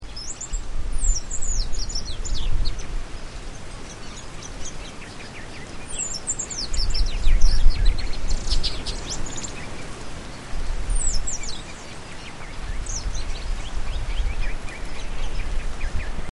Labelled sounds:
Shiny Cowbird (Molothrus bonariensis)
- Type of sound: song
- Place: Pantanal Wildlife Center, MT, Brazil
- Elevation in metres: 110
- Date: 2011-08-31 09:20
- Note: Singing from a tree near the lodge grounds